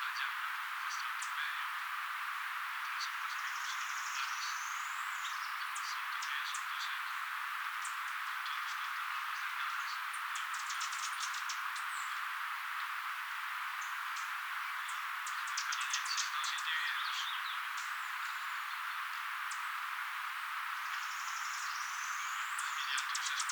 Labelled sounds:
Ashy-throated Bush Tanager (Chlorospingus canigularis)
- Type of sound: song